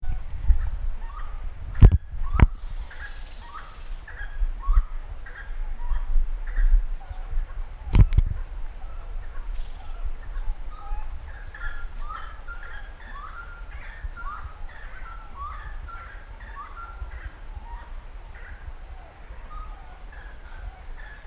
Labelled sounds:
Grey-cowled Wood Rail (Aramides cajaneus)
- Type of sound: call
- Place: Israelândia, Israelândia, Goiás, Brazil
- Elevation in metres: 420
- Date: 2016-04-16 08:20
- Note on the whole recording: In margin Dam at Pesque Pague Projeto Pirarucu